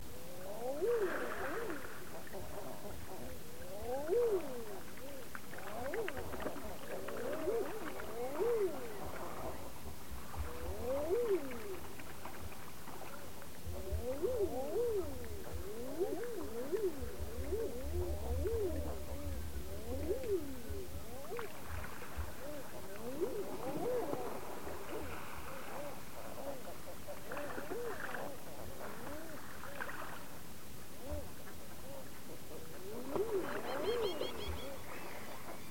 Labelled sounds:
Common Eider (Somateria mollissima)
- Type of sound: song
- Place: Straumsbukta SNI, Norway
- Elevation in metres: 30
- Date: 2011-05-10 12:00
- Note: 250 meter away on open sea